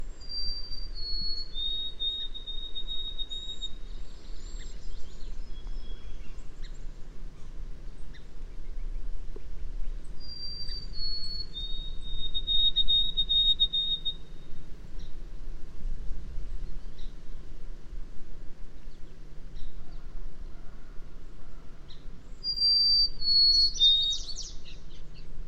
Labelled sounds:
White-throated Sparrow (Zonotrichia albicollis)
- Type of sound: song
- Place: Thickwood Hills, Leask No. 464 (near Krydor), Saskatchewan, Canada
- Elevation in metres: 650
- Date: 2016-07-25 07:56